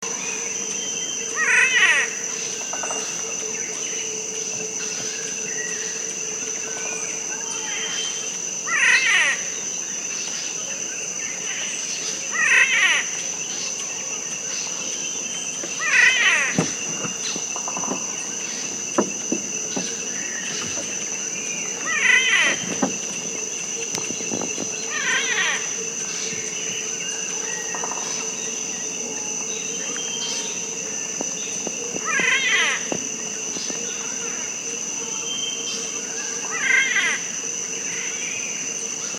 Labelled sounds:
Splendid Starling (Lamprotornis splendidus)
- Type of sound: call
- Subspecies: chrysonotis
- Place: Kakum National Park, Ghana
- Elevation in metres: 170
- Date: 2013-02-22